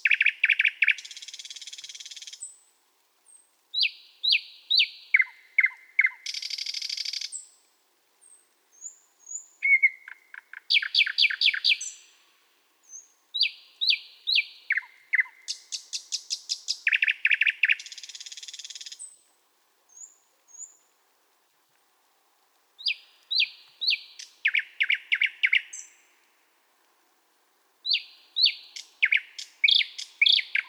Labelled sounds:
Common Nightingale (Luscinia megarhynchos)
- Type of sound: song